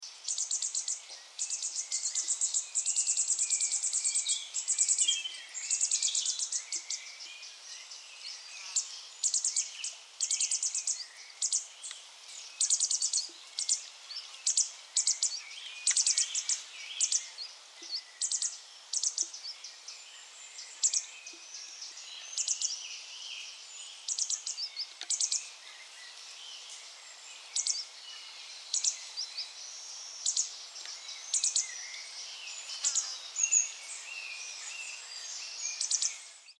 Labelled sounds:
Grey Wagtail (Motacilla cinerea)
- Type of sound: begging call, call
- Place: Santa Mariña de Ribasar, Rois, Galicia, Spain
- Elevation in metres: 20
- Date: 2022-05-07 19:00
- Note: HPF 3000 Hz